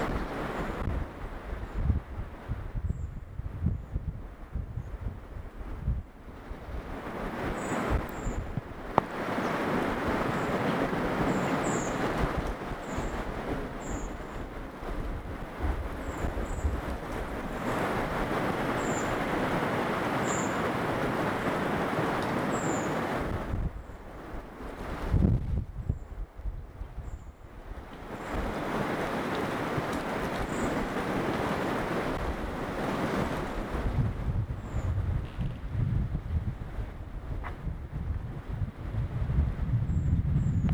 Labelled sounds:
Redwing (Turdus iliacus)